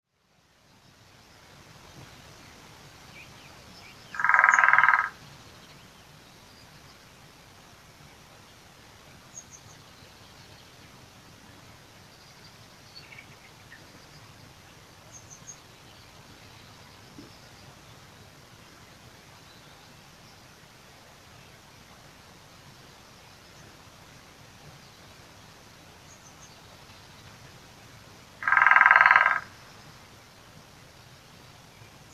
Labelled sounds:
Lesser Spotted Woodpecker (Dryobates minor)
- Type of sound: call, drumming
- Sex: female
- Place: Galata, Dyulevo, Pazardzhik Province, Bulgaria
- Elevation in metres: 500
- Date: 2016-03-17 17:55